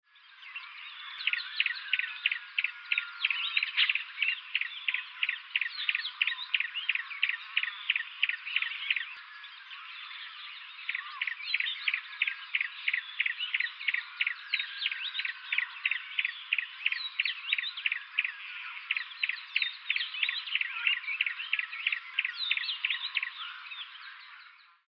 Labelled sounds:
Yellow-breasted Apalis (Apalis flavida)
- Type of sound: song
- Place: Gwassi Hills (western foothills), Nyanza, Kenya
- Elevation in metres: 1150
- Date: 2015-10-31 10:15